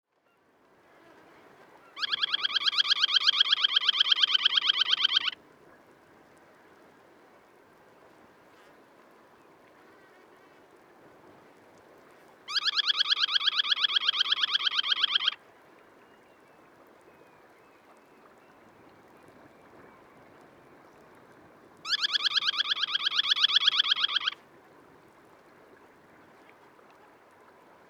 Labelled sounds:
Semipalmated Sandpiper (Calidris pusilla)
- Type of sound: alarm call
- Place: Safety Sound, Nome Census Area, Alaska, United States
- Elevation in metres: 0
- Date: 2017-06-06 20:56